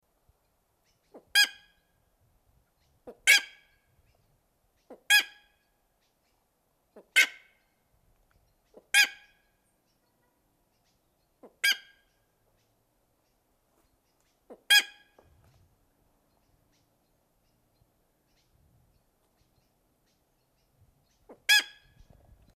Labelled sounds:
Buff-necked Ibis (Theristicus caudatus)
- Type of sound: call
- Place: Bom Jardim da Serra, Bom Jardim da Serra, Santa Catarina, Brazil
- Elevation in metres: 1400
- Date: 2015-05-07 19:00